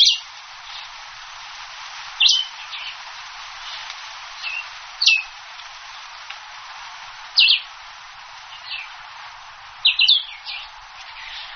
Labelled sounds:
Noronha Vireo (Vireo gracilirostris)
- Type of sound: song